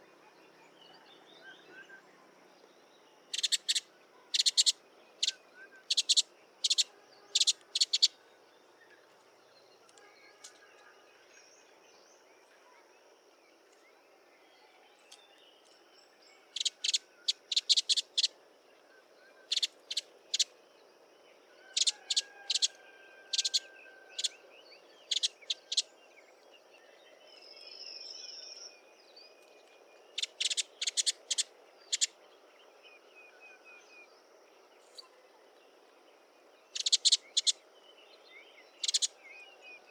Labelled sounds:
Vinous-throated Parrotbill (Sinosuthora webbiana)
- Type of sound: call